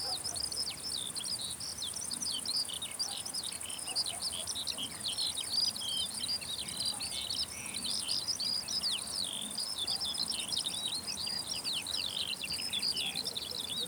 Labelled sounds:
Eurasian Skylark (Alauda arvensis)
- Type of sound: song